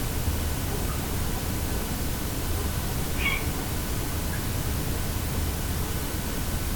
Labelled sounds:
Grey Heron (Ardea cinerea)
- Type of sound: nocturnal flight call
- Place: Cuenca Alta del Manzanares (near Soto del Real), Madrid, Comunidad de Madrid, Spain
- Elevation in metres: 950
- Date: 2020-10-06 07:00
- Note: Grabación realizada durante la noche (NocMig) No se alteró el audio de forma significativa. Grabadora usada: Zoom H4n